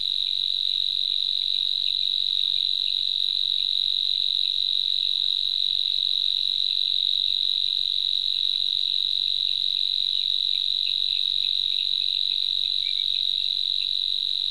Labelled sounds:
Savi's Warbler (Locustella luscinioides)
- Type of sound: song